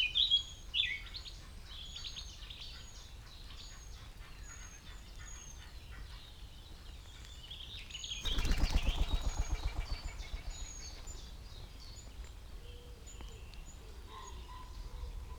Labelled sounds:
Eurasian Blackcap (Sylvia atricapilla)
- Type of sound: song